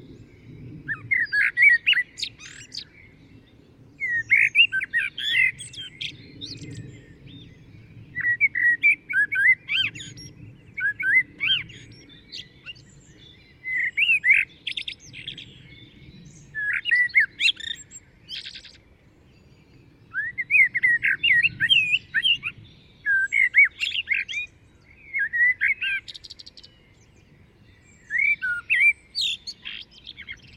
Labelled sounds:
Common Blackbird (Turdus merula)
- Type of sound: song